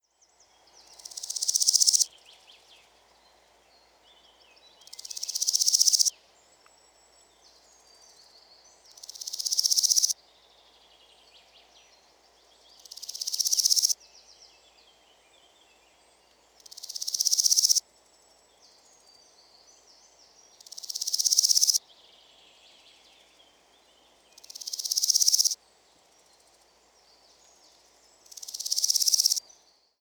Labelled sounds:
Chrysochraon dispar
- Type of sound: calling song
- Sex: male
- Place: Latronquière, Lot, Occitanie, France
- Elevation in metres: 650
- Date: 2020-06-21 13:35
- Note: Same Chrysochraon dispar grasshopper as XC578999. High-pass filtered (1250Hz, 6dB)